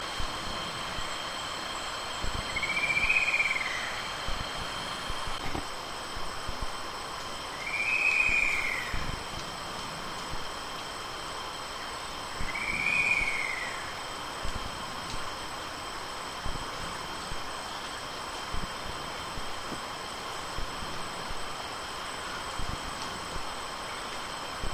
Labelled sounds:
Yellow-billed Kingfisher (Syma torotoro)
- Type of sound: song
- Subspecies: torotoro
- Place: Dabra, Southern Mamberamo basin, Papua, Indonesia
- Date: 2000-09-04 09:30